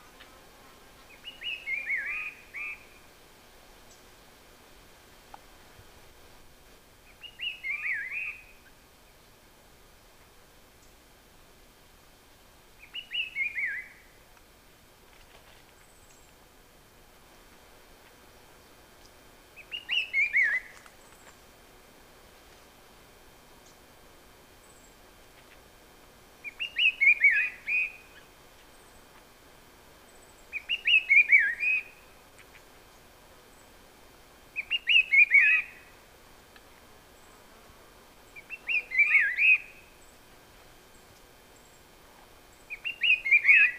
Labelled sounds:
Brown-capped Laughingthrush (Trochalopteron austeni)
- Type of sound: song